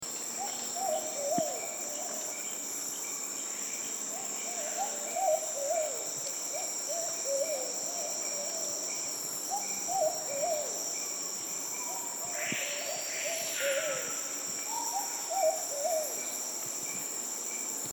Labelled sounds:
Plumbeous Pigeon (Patagioenas plumbea)
- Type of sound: Duet, song
- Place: Road Northwest of Atalaya, Junín, Peru
- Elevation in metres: 800
- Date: 2013-09-27 16:35